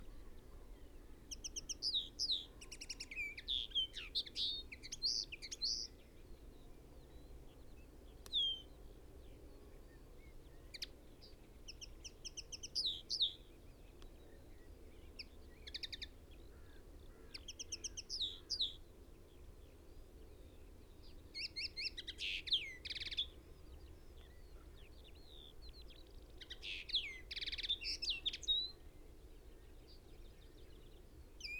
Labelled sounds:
Common Linnet (Linaria cannabina)
- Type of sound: song
- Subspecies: cannabina
- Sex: male
- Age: adult
- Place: Ryedale District, (near West Lutton), North Yorkshire, England, United Kingdom
- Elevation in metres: 100
- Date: 2021-04-18 05:55
- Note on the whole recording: Linnet song ... dpa 4060s in parabolic to MxPre3 ... not edited ... background noise